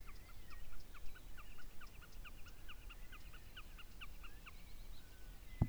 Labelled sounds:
Common Snipe (Gallinago gallinago)
- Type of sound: song
- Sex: male
- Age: adult
- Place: Caldeira de Guilherme Moniz, Angra do Heroísmo, Azores, Portugal
- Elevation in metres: 480
- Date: 2022-05-25 19:59